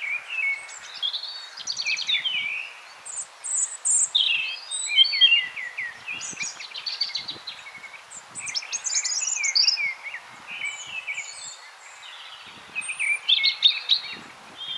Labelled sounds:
European Robin (Erithacus rubecula)
- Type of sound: song